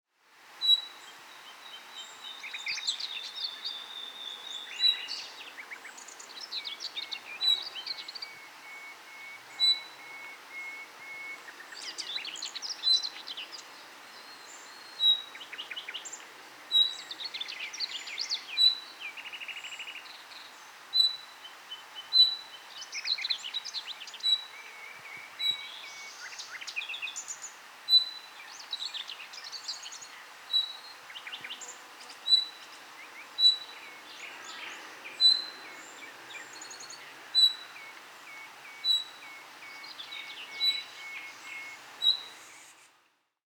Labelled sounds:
Common Nightingale (Luscinia megarhynchos)
- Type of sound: call
- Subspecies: africana
- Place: Darkesh, Maneh Va Samalqan, North Khorasan Province, Iran
- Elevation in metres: 1100
- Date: 2022-04-28 17:35